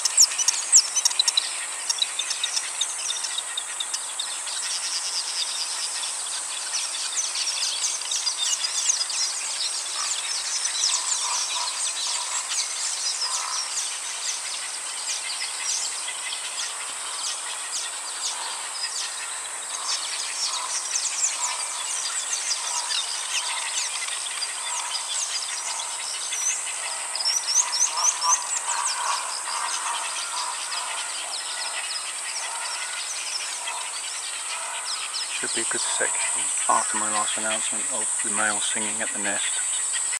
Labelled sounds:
Eastern Golden Weaver (Ploceus subaureus)